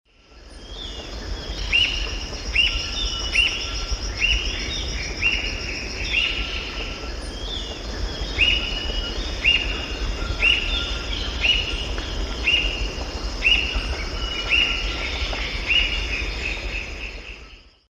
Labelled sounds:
Squirrel Cuckoo (Piaya cayana)
- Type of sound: song
- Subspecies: mesura
- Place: Orellana: 'Maxus' road km 37 (27 km SSE Pompeya), Ecuador
- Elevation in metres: 275